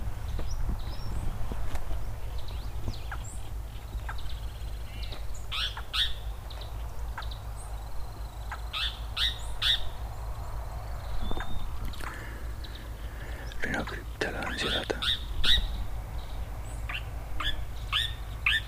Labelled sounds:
Crested Gallito (Rhinocrypta lanceolata)
- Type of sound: alarm call